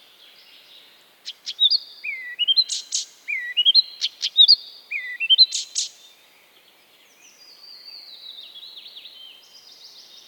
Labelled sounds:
Blyth's Reed Warbler (Acrocephalus dumetorum)
- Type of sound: song